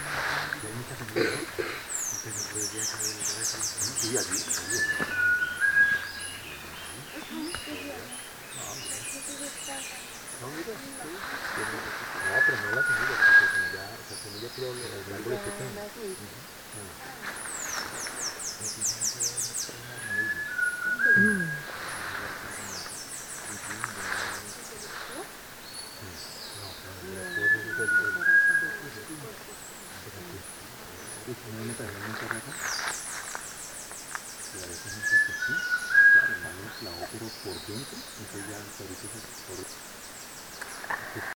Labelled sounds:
Montane Woodcreeper (Lepidocolaptes lacrymiger)
- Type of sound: song